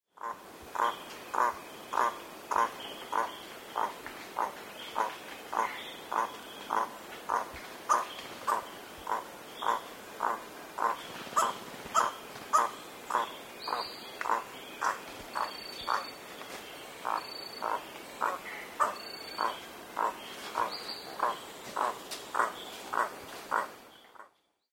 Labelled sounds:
Crimson-rumped Toucanet (Aulacorhynchus haematopygus)
- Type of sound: song
- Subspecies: sexnotatus
- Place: Reserva Los Cedros, Imbabura, Ecuador
- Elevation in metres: 1490
- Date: 2008-06-19 08:30